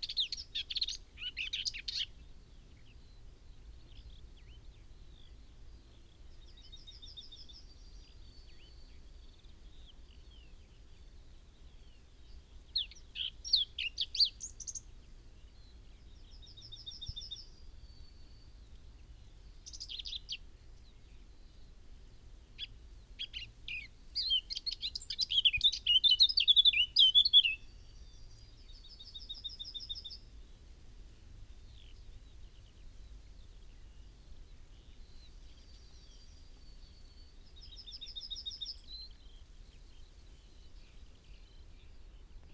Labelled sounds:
Eurasian Blackcap (Sylvia atricapilla)
- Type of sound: song